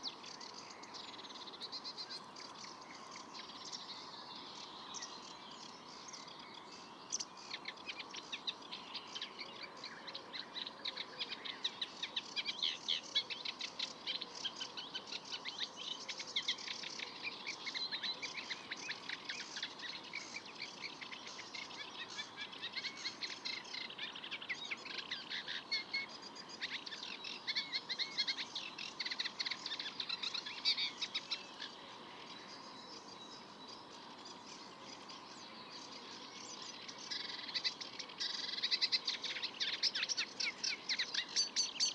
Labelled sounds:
Eurasian Reed Warbler (Acrocephalus scirpaceus)
- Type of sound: song